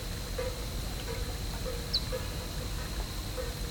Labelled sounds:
Ortolan Bunting (Emberiza hortulana)
- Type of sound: nocturnal flight call
- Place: Sare, Pyrénées-Atlantiques, Nouvelle-Aquitaine, France
- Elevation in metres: 440
- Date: 2021-09-05 06:21
- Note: Plik